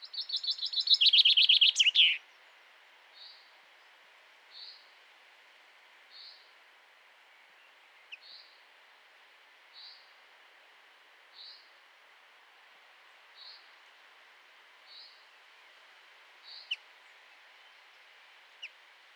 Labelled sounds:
Common Chaffinch (Fringilla coelebs)
- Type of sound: song